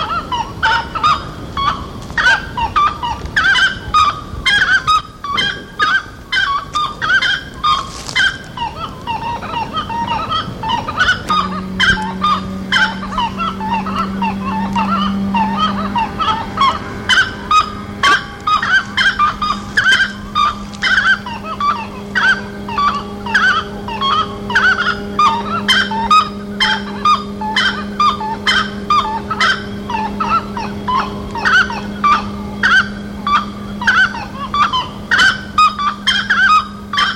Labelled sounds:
Grey-cowled Wood Rail (Aramides cajaneus)